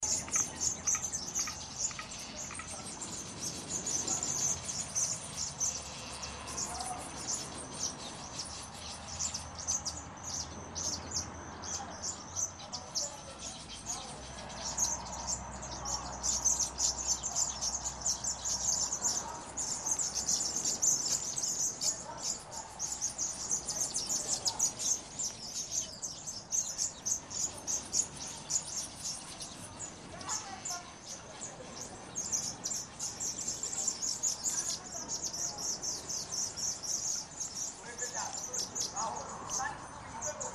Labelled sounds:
Southern Red Bishop (Euplectes orix)
- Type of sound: call, song
- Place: Bujumbura, Buterere, Bujumbura Mairie, Burundi
- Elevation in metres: 800
- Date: 2013-04-17 18:30
- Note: Same flock as previous recording. More than 20 males with many females flocking in a patch of reed approximately 40X50 metres. 70 metres fromLake Tanganyika shoreline